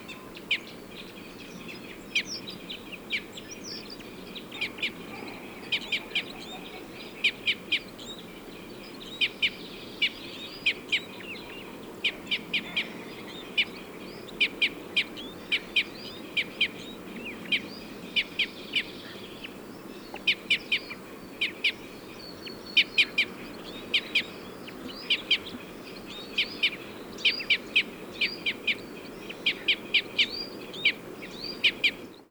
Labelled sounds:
Red Crossbill (Loxia curvirostra)